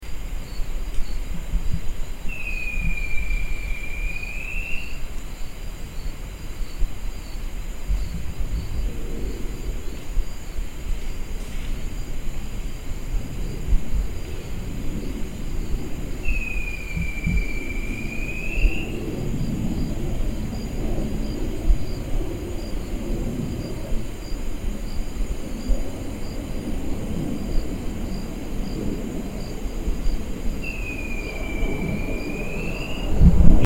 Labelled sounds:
Rufous-capped Antthrush (Formicarius colma)
- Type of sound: song
- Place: Porto Seguro, Bahia, Brazil
- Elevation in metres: 80
- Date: 2011-10-30 06:30
- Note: FNJV 29749 - Casa da Floresta